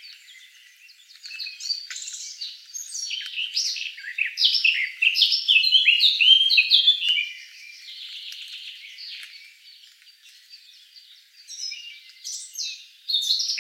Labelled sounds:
Eurasian Blackcap (Sylvia atricapilla)
- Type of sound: song